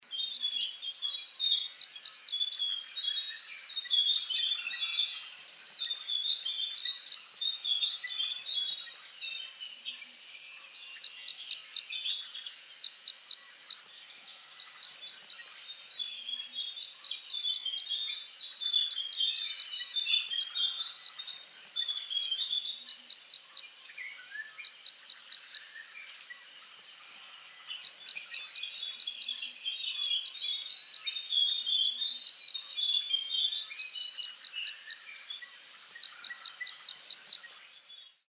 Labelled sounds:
Forest Robin (Stiphrornis erythrothorax)
- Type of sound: song
- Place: Sempaya, Semuliki National Park, Bundibugyo, Western Region, Uganda
- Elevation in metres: 700
- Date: 2015-03-07 06:32